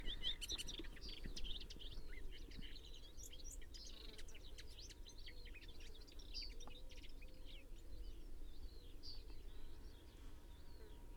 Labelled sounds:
Lesser Whitethroat (Curruca curruca)
- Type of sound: subsong
- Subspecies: curruca
- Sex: male
- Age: adult
- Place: Ryedale District (near Weaverthorpe), North Yorkshire, England, United Kingdom
- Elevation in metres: 90
- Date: 2020-05-27 08:01